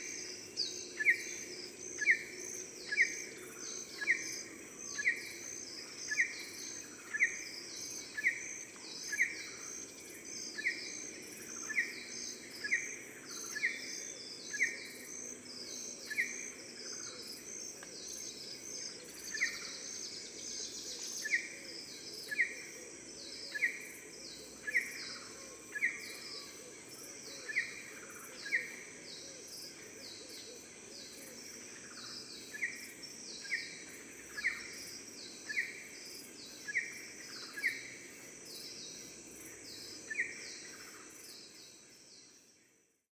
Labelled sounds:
Black-winged Oriole (Oriolus nigripennis)
- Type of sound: song